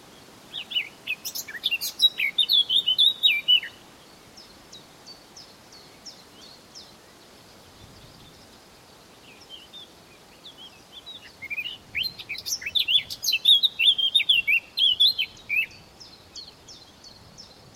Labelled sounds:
Eurasian Blackcap (Sylvia atricapilla)
- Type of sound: song